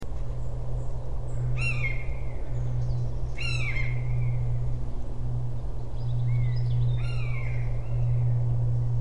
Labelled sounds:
Common Buzzard (Buteo buteo)
- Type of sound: call
- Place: Bagmere Nature Reserve, Cheshire, United Kingdom
- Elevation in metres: 80
- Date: 2018-02-22 13:30